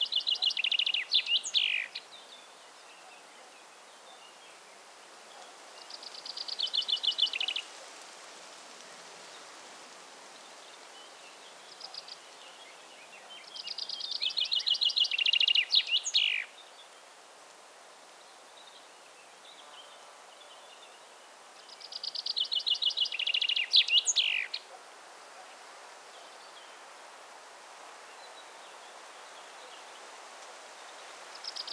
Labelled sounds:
Common Chaffinch (Fringilla coelebs)
- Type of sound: song